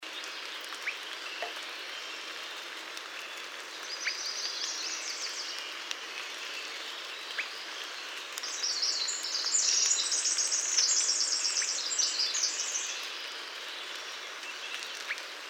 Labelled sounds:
Swainson's Thrush (Catharus ustulatus)
- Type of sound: call
- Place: 10 km N of Stewart, British Columbia, Canada
- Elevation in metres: 80
- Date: 2014-06-24 05:17
- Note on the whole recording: Individual No 3 recorded here; this may be a hybrid zone, more toward the swainsoni end, but some signs of ustulatus in this area; this call sounds more toward ustulatus than swainsoni to me, but I'm not sure of anything, and I did not see it